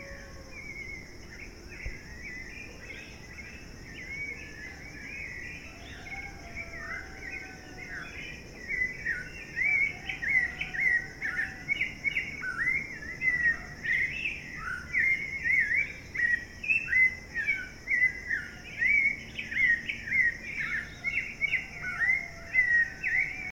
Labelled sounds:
Clay-colored Thrush (Turdus grayi)
- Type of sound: song